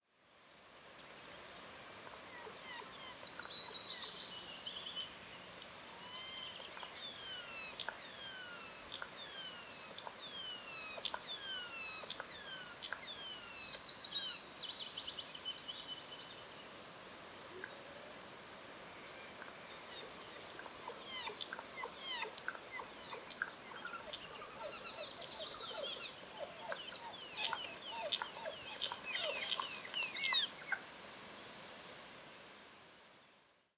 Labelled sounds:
Spotted Nutcracker (Nucifraga caryocatactes)
- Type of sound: begging call
- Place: RC-flygfältet, Vännäs Municipality, Västerbottens län, Sweden
- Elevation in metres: 80
- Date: 2021-07-12 05:00